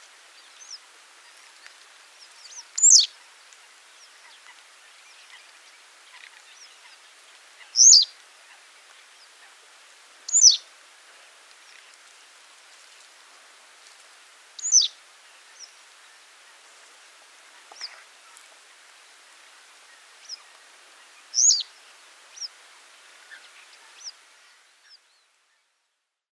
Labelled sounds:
Citrine Wagtail (Motacilla citreola)
- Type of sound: song